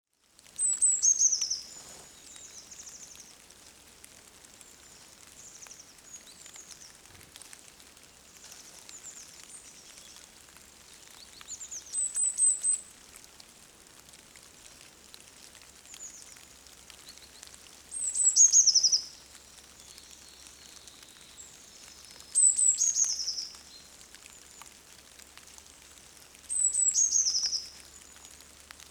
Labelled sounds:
Eurasian Blue Tit (Cyanistes caeruleus)
- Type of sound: song
- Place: Castelnau-de-Montmiral, Tarn, Occitanie, France
- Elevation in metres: 380
- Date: 2023-03-18 14:50